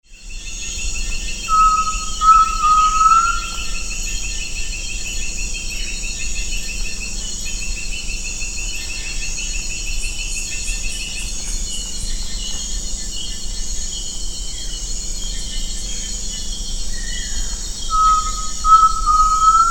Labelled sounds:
Undulated Tinamou (Crypturellus undulatus)
- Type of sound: song
- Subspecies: yapura
- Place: Madre Selva, Loreto, Peru
- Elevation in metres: 100
- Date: 2009-04-30 17:20
- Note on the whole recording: Not seen. Boat noise in BG